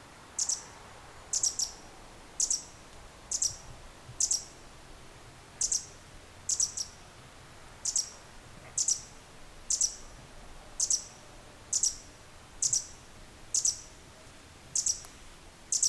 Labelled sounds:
Lesser Violetear (Colibri cyanotus)
- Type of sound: song